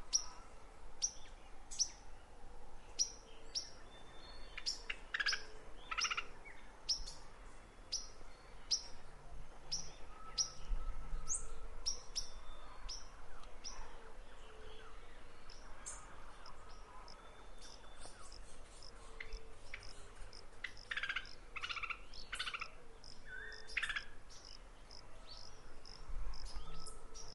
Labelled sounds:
Rusty-fronted Tody-Flycatcher (Poecilotriccus latirostris)